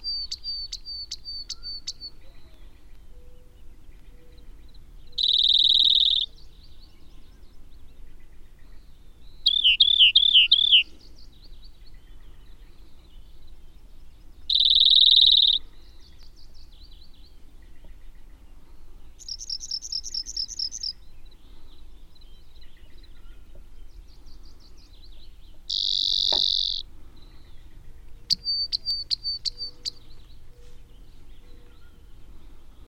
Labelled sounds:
Rock Wren (Salpinctes obsoletus)
- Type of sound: song